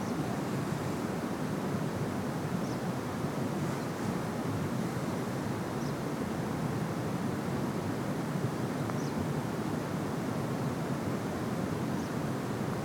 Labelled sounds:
Pallas's Reed Bunting (Emberiza pallasi)
- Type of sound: alarm call